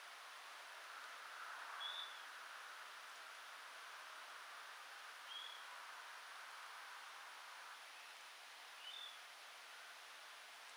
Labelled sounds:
Dunlin (Calidris alpina)
- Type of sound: NFC, Nocturnal Flight Call, flight call
- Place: Rochefort, Charente-Maritime, Nouvelle-Aquitaine, France
- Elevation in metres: 0
- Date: 2019-05-19 23:30